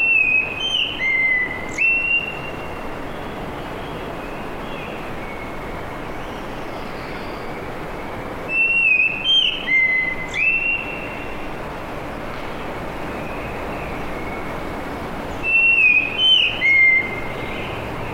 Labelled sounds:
White-collared Blackbird (Turdus albocinctus)
- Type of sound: song